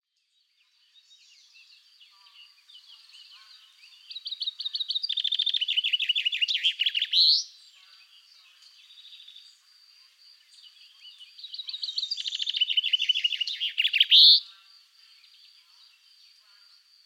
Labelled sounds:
Common Chaffinch (Fringilla coelebs)
- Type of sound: song
- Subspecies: maderensis
- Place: Santo da Serra T-77 (near Santo António da Serra), Madeira, Portugal
- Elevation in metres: 700
- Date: 2022-07-16 09:00